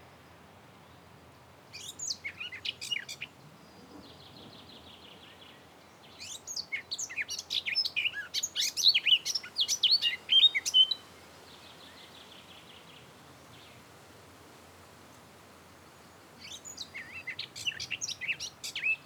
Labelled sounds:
Eurasian Blackcap (Sylvia atricapilla)